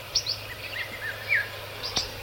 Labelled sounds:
Foxy Cisticola (Cisticola troglodytes)
- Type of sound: call
- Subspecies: troglodytes
- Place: Kongelai Escarpment, Kenya
- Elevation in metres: 1600
- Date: 2023-04-11 08:00